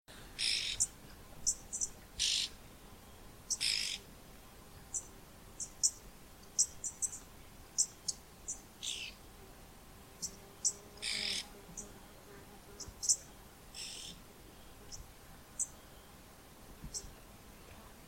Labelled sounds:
Red-billed Oxpecker (Buphagus erythrorynchus)
- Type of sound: call
- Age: adult
- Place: Makana Local Municipality, Western District, Eastern Cape, South Africa
- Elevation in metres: 600
- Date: 2021-04-03 10:30
- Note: An oxpecker seen calling whilst sitting on the back of a cow while other oxpeckers are making the short chipping calls in the background